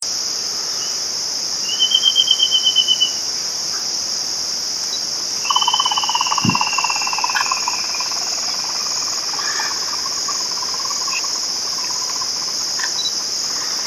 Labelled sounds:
Grey-breasted Crake (Laterallus exilis)
- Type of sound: song
- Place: Campestre de Goiás, Campestre de Goiás, Goiás, Brazil
- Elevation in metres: 650
- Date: 2019-12-28 7:26